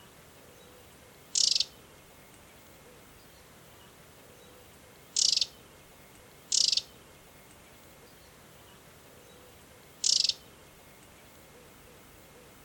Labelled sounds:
Moltoni's Warbler (Curruca subalpina)
- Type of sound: call
- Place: Volterra, Provincia di Pisa, Toscana, Italy
- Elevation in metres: 380
- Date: 2019-06-25 09:00